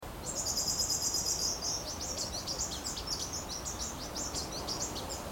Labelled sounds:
Pin-tailed Whydah (Vidua macroura)
- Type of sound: song
- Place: Intaka Island (Century City), Milnerton, Western Cape, South Africa
- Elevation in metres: 20
- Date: 2021-01-04 06:00